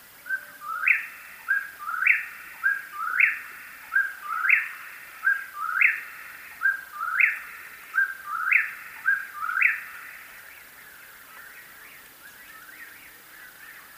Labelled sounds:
Eastern Whip-poor-will (Antrostomus vociferus)